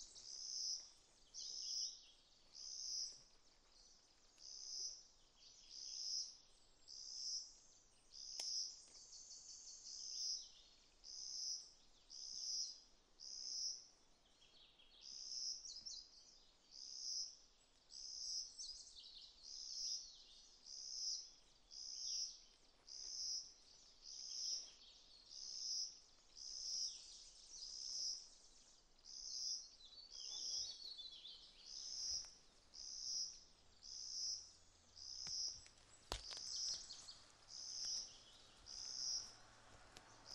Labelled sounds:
Baikal Bush Warbler (Locustella davidi)
- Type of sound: song